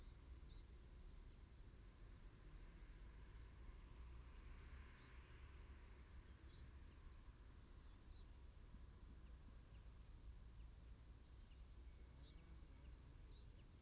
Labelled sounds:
Hawfinch (Coccothraustes coccothraustes)
- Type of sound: call, flight call
- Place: Schwabenkreuzpass, Biederbach, Freiburg, Baden-Württemberg, Germany
- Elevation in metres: 650
- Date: 2021-10-16 08:50